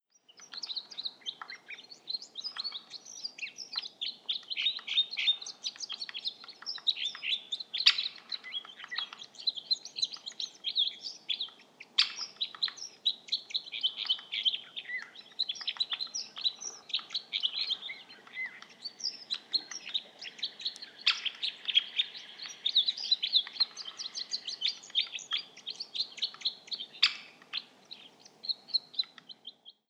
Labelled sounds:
Red Crossbill (Loxia curvirostra)
- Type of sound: song
- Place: Vindeln, Vindeln Municipality, Västerbottens län, Sweden
- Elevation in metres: 170
- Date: 2022-01-26 09:00